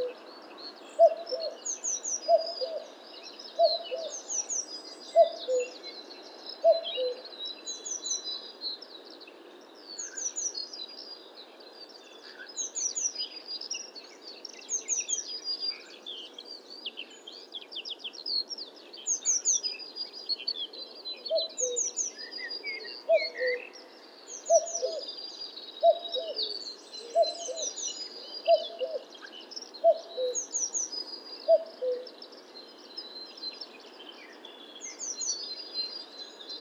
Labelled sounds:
Common Cuckoo (Cuculus canorus)
- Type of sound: call